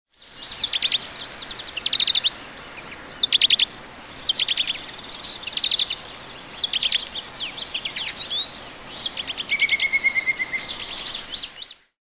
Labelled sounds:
American Goldfinch (Spinus tristis)
- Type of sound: flight call
- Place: Bird and Butterfly Garden, Tijuana River Valley Regional Park, San Diego Co, California, United States
- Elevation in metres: 10
- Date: 2019-07-09 06:37
- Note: pair flew high over, ID'd by flight call